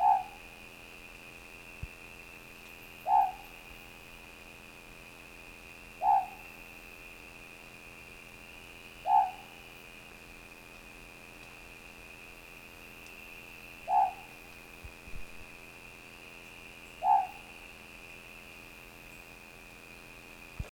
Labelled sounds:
Long-whiskered Owlet (Xenoglaux loweryi)
- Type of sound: song